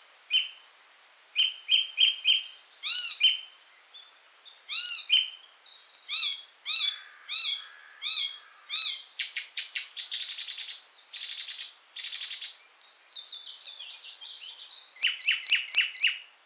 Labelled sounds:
Icterine Warbler (Hippolais icterina)